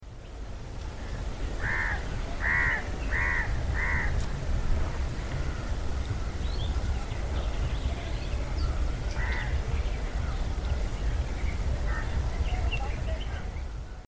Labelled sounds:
House Crow (Corvus splendens)
- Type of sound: call
- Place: Inhaca island, Mozambique
- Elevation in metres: 10
- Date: 2012-06-17 13:00